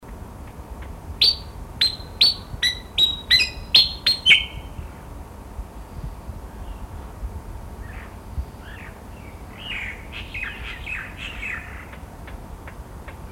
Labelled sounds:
Willie Wagtail (Rhipidura leucophrys)
- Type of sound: song
- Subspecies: melaleuca
- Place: Honiara, Guadalcanal, Solomon Islands
- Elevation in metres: 20
- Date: 2006-11-20 05:00
- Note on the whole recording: Tape ref. B 358-370, 374-391